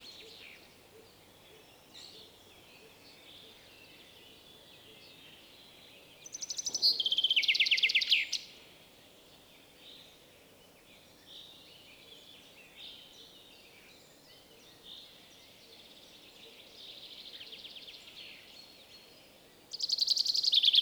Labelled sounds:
Common Chaffinch (Fringilla coelebs)
- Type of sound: song
- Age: adult
- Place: Gmina Borek Wielkopolski (near Dorotów), Gostyń County, Greater Poland Voivodeship, Poland
- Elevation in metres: 140
- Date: 2023-04-30 07:00
- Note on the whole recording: Deciduous forest. Bird singing from an oak. No edit